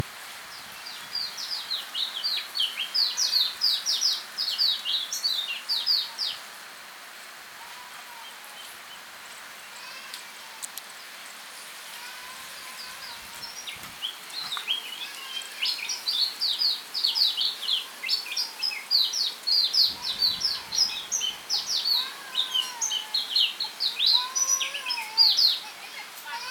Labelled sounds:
Vanuatu White-eye (Zosterops flavifrons)
- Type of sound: song
- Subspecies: efatensis
- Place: Ilvualam, Vanuatu
- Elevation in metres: 5
- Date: 2020-12-09 09:31